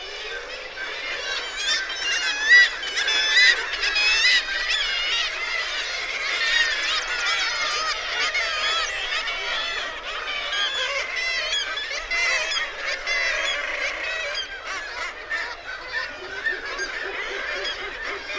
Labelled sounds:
Black-legged Kittiwake (Rissa tridactyla)
- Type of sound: call
- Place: Wicklow, County Wicklow, Ireland
- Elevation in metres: 0
- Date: 2022-05-02 3:14